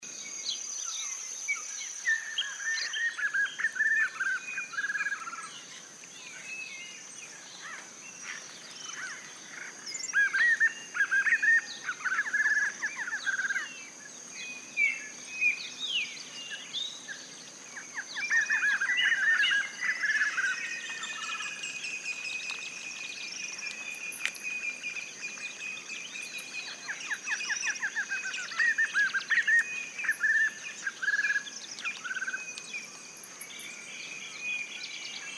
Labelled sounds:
White-eared Puffbird (Nystalus chacuru)
- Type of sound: song
- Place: Lomas de Arena, Santa Cruz, Bolivia
- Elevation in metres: 420
- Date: 2014-09-08 08:00
- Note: Natural song from a pair in open grassy area with semi-deciduous scrub